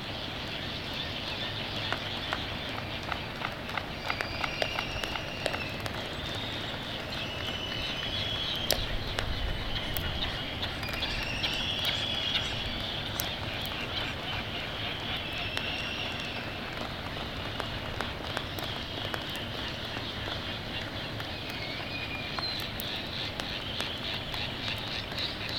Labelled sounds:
Laysan Albatross (Phoebastria immutabilis)